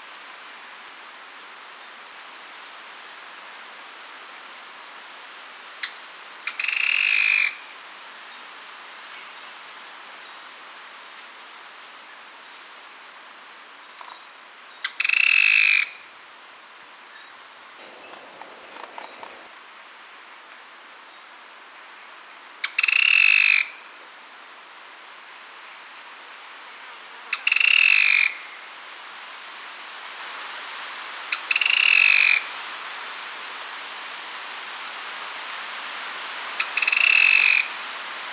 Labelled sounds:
Snethlage's Tody-Tyrant (Hemitriccus minor)